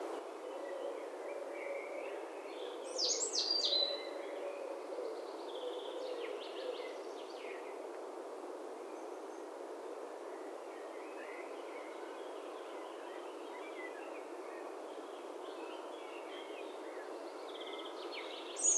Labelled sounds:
European Robin (Erithacus rubecula)
- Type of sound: song
- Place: Augsburg, Hugenotten Weg -7brusta.nihol, Germany
- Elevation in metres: 500
- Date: 2016-07-04 08:30